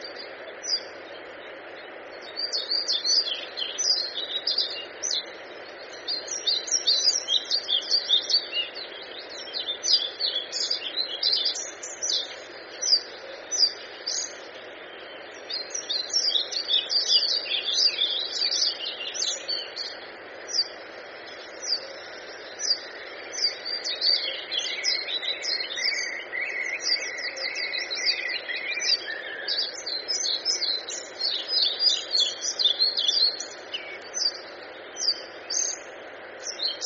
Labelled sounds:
European Pied Flycatcher (Ficedula hypoleuca)
- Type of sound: song